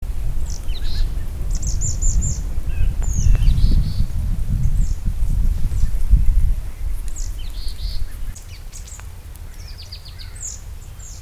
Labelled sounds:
Marsh Tit (Poecile palustris)
- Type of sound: call
- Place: Yasnoye, gorod Artem, Primorskiy kray, Russian Federation
- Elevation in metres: 20
- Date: 2015-04-20 09:00